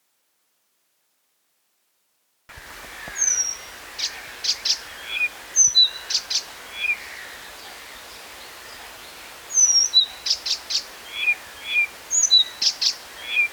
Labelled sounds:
Blyth's Reed Warbler (Acrocephalus dumetorum)
- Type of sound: song
- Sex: male
- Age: adult
- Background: Black-headed Gull (distant), Canada Goose (distant)
- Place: Middleton Lakes RSPB, Staffordshire, United Kingdom
- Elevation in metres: 60
- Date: 2021-06-20 08:30
- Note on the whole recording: A 'vagrant' Blyth's Reed Warbler in Staffs, UK, and apparently holding territory : singing for third day from same willow and riverside vegetation, at between 1m and 4m from ground. No filtering applied